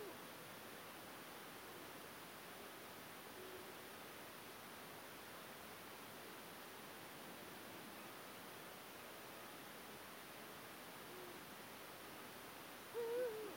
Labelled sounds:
Eurasian Eagle-Owl (Bubo bubo)
- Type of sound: song